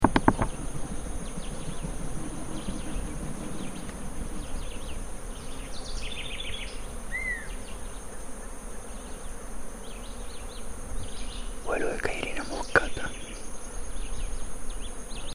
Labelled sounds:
Muscovy Duck (Cairina moschata)
- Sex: male
- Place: Alrededores Lago Limon (Itiyuro), Salvador Mazza, Salta, Argentina
- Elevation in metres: 700
- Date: 2013-01-22 12:00
- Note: Flight wing noise